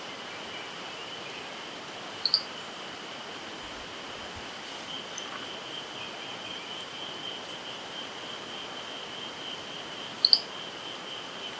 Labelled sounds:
Amazonian Black Tyrant (Knipolegus poecilocercus)
- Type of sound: flight call, song
- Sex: male
- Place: Britânia, Goiás, Brazil
- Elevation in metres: 280
- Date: 2019-10-05 12:36